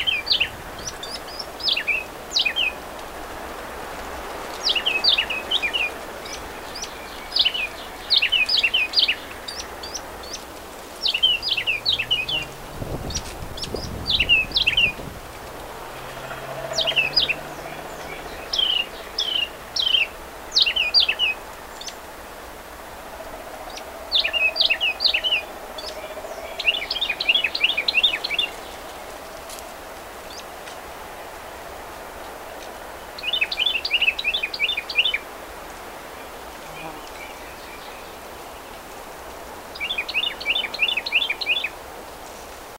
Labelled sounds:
Carolina Wren (Thryothorus ludovicianus)